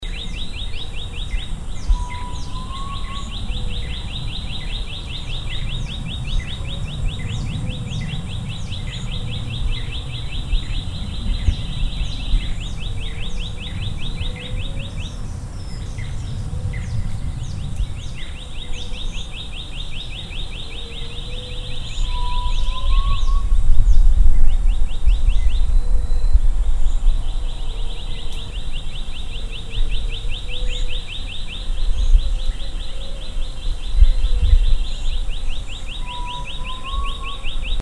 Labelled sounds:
Red-legged Tinamou (Crypturellus erythropus)
- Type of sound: song
- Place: Parque Nacional Natural Macuira, Colombia
- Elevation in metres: 500
- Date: 2005-07-05 08:00